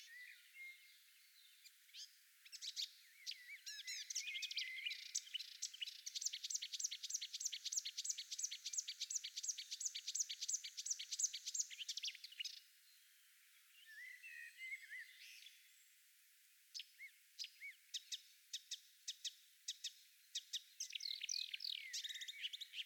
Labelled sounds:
Marsh Warbler (Acrocephalus palustris)
- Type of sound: song
- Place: Sandemar, Österhaninge, Södermanland, Sweden
- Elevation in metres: 10
- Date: 2019-06-08 21:40